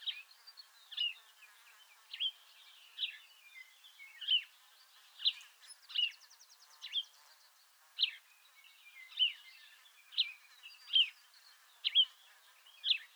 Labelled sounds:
Grey Vireo (Vireo vicinior)
- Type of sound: song